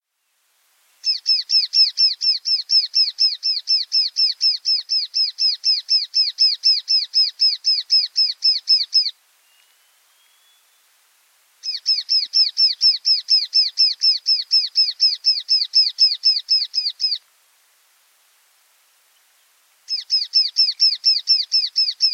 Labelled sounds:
Rufous-eared Warbler (Malcorus pectoralis)
- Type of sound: song
- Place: Carlisle Bridge, Grahamstown, Western District, Eastern Cape, South Africa
- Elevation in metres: 460
- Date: 2022-03-02 08:41